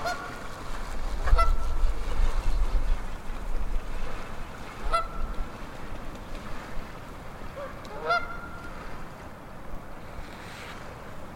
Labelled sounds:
Canada Goose (Branta canadensis)